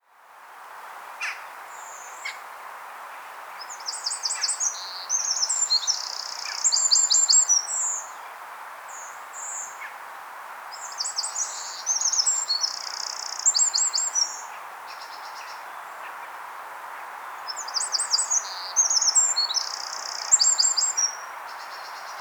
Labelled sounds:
Eurasian Wren (Troglodytes troglodytes)
- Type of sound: song
- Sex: male
- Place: Coombe Country park, Coventry, Warwickshire, England, United Kingdom
- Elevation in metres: 80
- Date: 2021-03-17 15:16